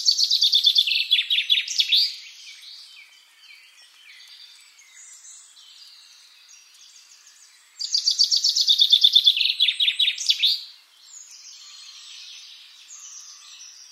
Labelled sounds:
Common Chaffinch (Fringilla coelebs)
- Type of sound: song